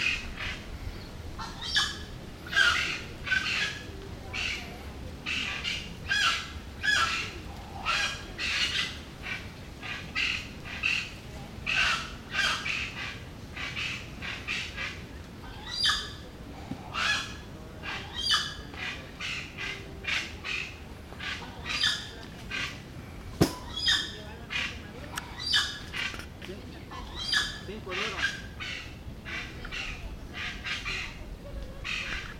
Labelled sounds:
Plain Chachalaca (Ortalis vetula)